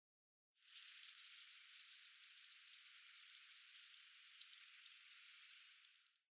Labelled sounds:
American Bushtit (Psaltriparus minimus)
- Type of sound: alarm call, call
- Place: trail off west end of Sunset Ave, Tijuana River Valley, San Diego Co, California, United States
- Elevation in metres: 10
- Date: 2012-12-12 08:06